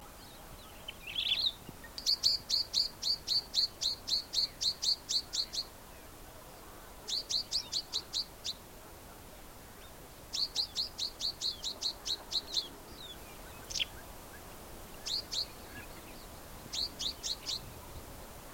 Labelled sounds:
Levaillant's Cisticola (Cisticola tinniens)
- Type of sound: call, song
- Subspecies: elegans
- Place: Cape Town, Cape Town, Western Cape, South Africa
- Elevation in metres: 10
- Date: 2014-06-06 10:00